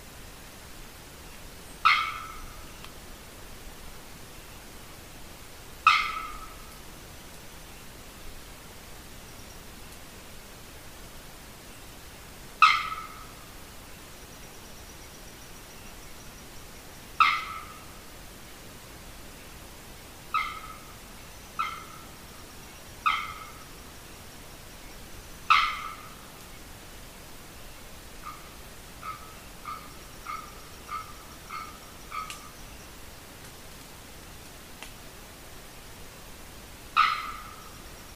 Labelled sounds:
Bearded Bellbird (Procnias averano)
- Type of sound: song